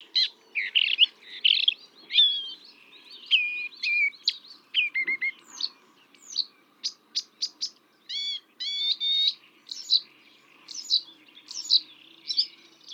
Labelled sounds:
Paddyfield Warbler (Acrocephalus agricola)
- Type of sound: song
- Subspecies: agricola
- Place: Buerjin, Altay Prefecture, Xinjiang, China
- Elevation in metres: 480
- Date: 2003-06-17 08:00
- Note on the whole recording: Phragmites reeds. Normalised, 12dB HP 800Hz